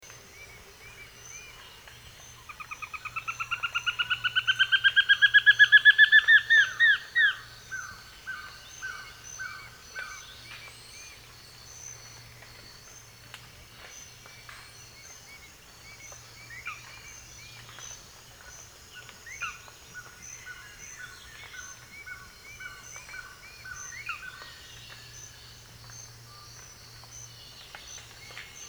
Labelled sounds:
Greyish Mourner (Rhytipterna simplex)
- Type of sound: song
- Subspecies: frederici
- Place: Yasuní Research Station, Parque Nacional Yasuní, Orellana, Ecuador
- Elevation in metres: 250
- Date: 2010-08-18 06:30